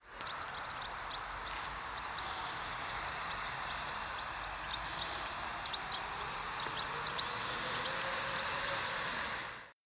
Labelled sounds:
European Goldfinch (Carduelis carduelis)
- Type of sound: song
- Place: Sítio de Cabanas, São Vicente, Braga, Braga, Portugal
- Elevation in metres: 150
- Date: 2022-04-12 16:59